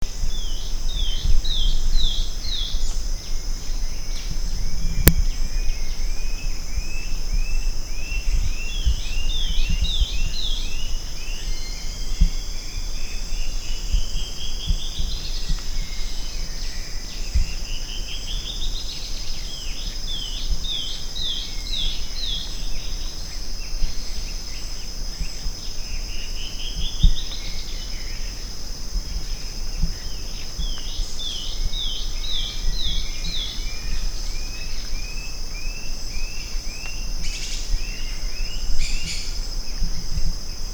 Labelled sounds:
Common Scale-backed Antbird (Willisornis poecilinotus)
- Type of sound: song
- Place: Ramal Seringal Cachoeira, Xapuri, Acre, Brazil
- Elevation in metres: 260
- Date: 2013-06-25 06:30